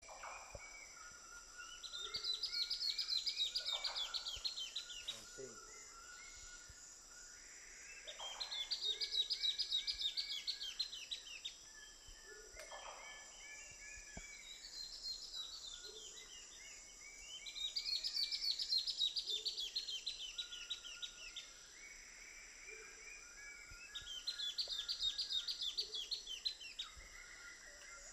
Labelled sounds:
Spot-backed Antbird (Hylophylax naevius)
- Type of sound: song
- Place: Laguna Pelegrino, Caquetà, Colombia
- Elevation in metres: 180
- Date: 2016-01-31 07:30
- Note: Two birds singing back and forth on either side of trail